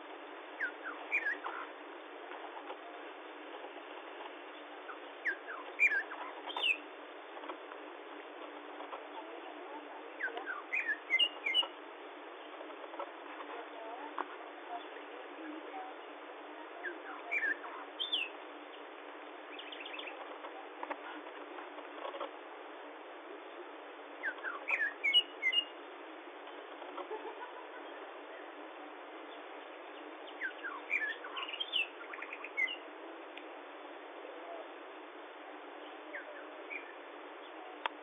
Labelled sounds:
Blue-and-white Mockingbird (Melanotis hypoleucus)
- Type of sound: song